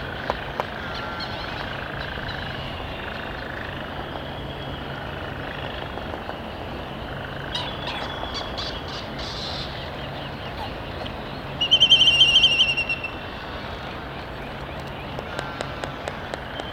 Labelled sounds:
Laysan Albatross (Phoebastria immutabilis)